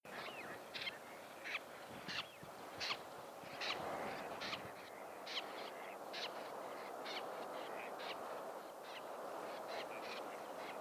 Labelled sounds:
Common Snipe (Gallinago gallinago)
- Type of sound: flight call
- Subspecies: gallinago
- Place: Lexmond, Vijfheerenlanden, Zuid-Holland, Netherlands
- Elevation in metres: 0
- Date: 2019-11-03 09:12
- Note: A flying flock of about 40 bird disturbed by hunting Western Marsh Harriers and a Northern Goshawk